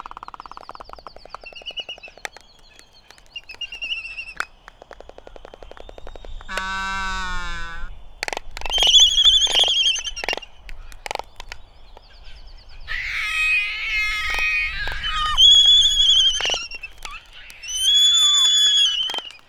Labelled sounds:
Laysan Albatross (Phoebastria immutabilis)